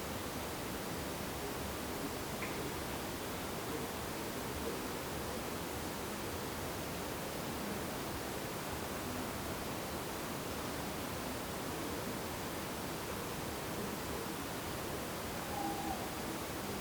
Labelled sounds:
Tawny Owl (Strix aluco)
- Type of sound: song